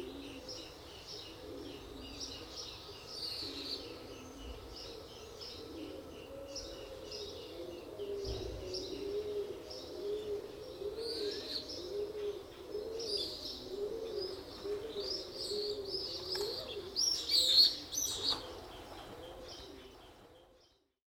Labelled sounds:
Pallid Swift (Apus pallidus)